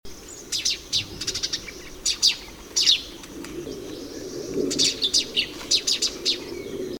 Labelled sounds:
Yellow-throated Sparrow (Gymnoris xanthocollis)
- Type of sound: call
- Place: vansda national park, India
- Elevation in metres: 15
- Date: 2012-03-12
- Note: some bird fighting